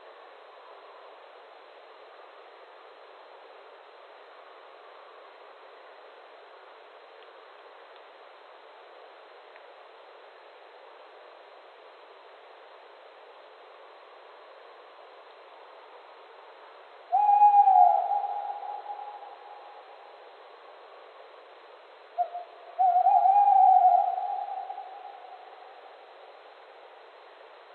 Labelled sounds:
Tawny Owl (Strix aluco)
- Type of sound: song